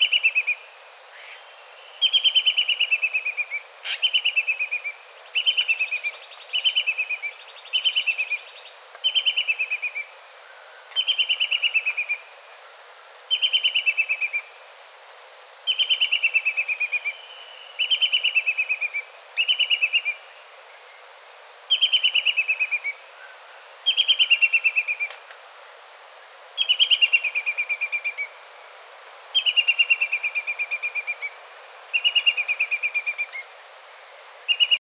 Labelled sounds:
White-throated Kingfisher (Halcyon smyrnensis)
- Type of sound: song